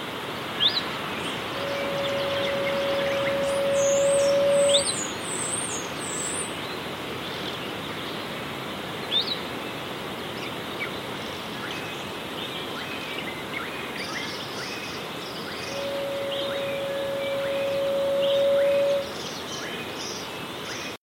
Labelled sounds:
Buff-spotted Flufftail (Sarothrura elegans)
- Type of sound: call